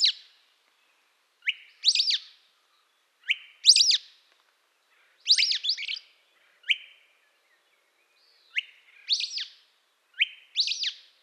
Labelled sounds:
Sulphur-bellied Flycatcher (Myiodynastes luteiventris)